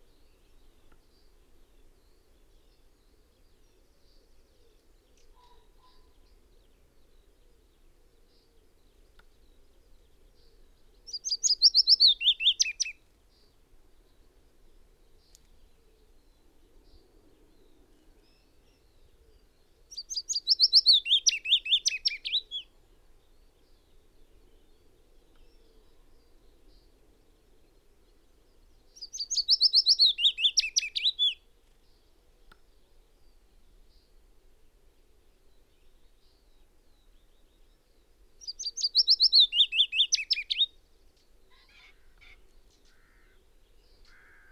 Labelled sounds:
Willow Warbler (Phylloscopus trochilus)
- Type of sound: song